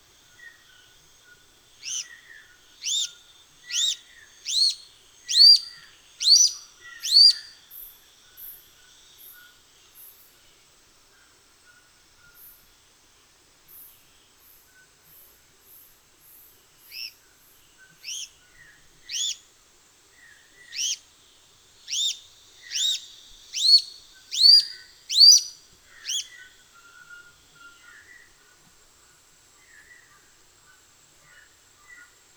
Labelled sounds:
Orange-eyed Flatbill (Tolmomyias traylori)
- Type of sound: song